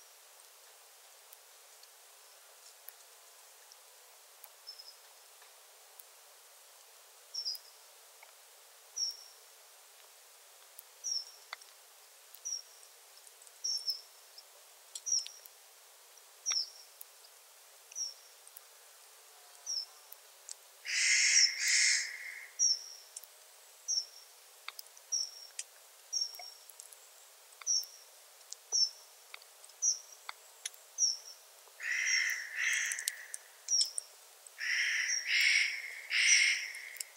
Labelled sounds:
Spotted Nutcracker (Nucifraga caryocatactes)
- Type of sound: call